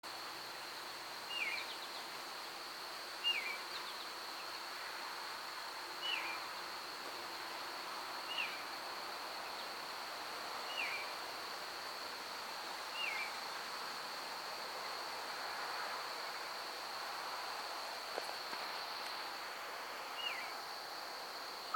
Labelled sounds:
Rose-breasted Grosbeak (Pheucticus ludovicianus)
- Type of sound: call
- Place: Lévis, Québec, Canada
- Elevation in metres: 100
- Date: 2016-08-25 13:00